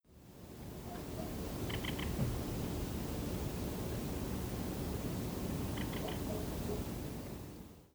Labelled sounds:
Common Moorhen (Gallinula chloropus)
- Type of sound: nocturnal flight call
- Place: Villa Mattoni, TE, Italy
- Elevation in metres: 260
- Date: 2021-09-24 03:30
- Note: Night session with recorder on tripod